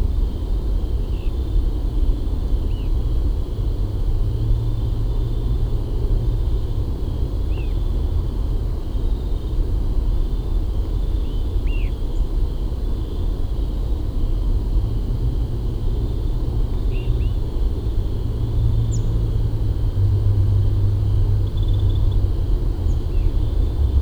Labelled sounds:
Swainson's Thrush (Catharus ustulatus)
- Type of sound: nocturnal flight call
- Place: Elkins Park, PA, United States
- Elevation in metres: 60
- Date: 2012-10-07 02:00